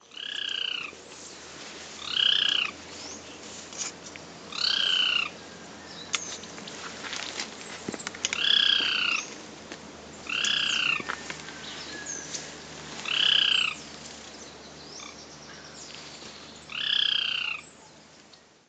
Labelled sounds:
Pale-bellied Tapaculo (Scytalopus griseicollis)
- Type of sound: song
- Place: La Trinidad, Guasca, Cundinamarca, Colombia
- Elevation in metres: 2900
- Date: 2016-03-22 08:00